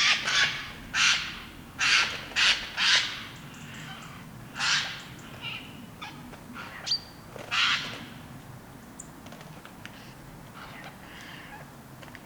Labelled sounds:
Eurasian Jay (Garrulus glandarius)
- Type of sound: call